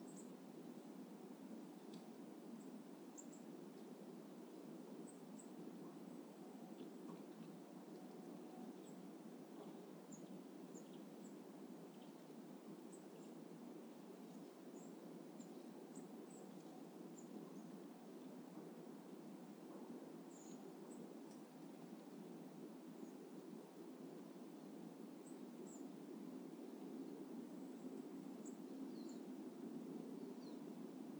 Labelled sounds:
Marsh Tit (Poecile palustris)
- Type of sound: call